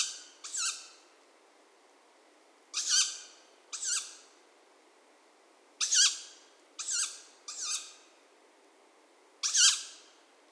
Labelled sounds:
Tawny Owl (Strix aluco)
- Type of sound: begging call